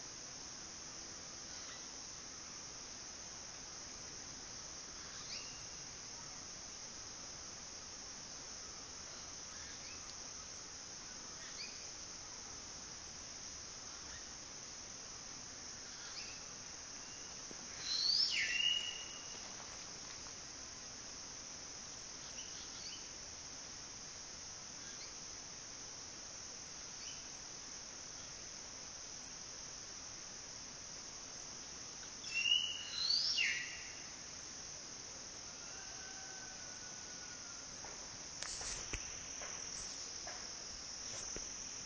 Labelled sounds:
Southern Hill Myna (Gracula indica)
- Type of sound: song